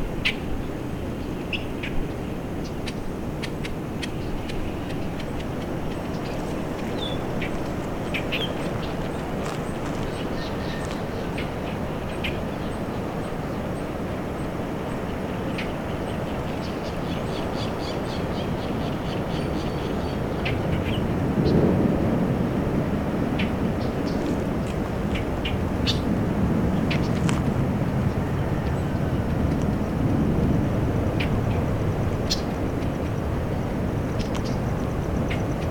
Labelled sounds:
Nauru Reed Warbler (Acrocephalus rehsei)
- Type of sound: song